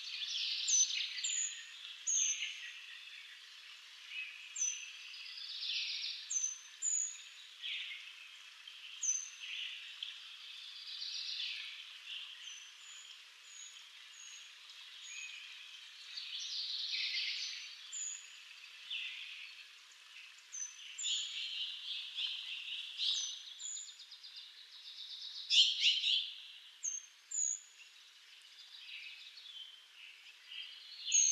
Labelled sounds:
Brown Creeper (Certhia americana)
- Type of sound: song